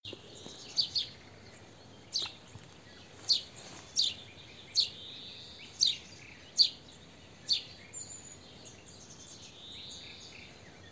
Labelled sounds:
House Sparrow (Passer domesticus)
- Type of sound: song
- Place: Cuenca Alta del Manzanares (near Soto del Real), Madrid, Comunidad de Madrid, Spain
- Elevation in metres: 900
- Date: 2020-05-02 10:57